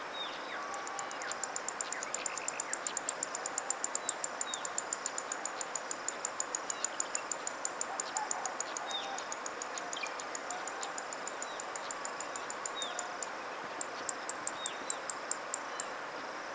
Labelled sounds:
Zitting Cisticola (Cisticola juncidis)
- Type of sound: call
- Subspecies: fuscicapilla
- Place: East Timor Hatu Builico valley, Mount Ramelau, Timor-Leste, East Timor
- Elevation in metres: 1900
- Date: 2009-12-22 15:00